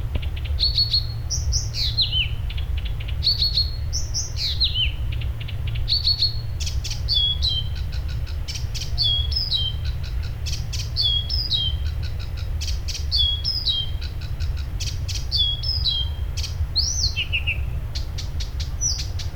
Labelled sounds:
Blyth's Reed Warbler (Acrocephalus dumetorum)
- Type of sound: song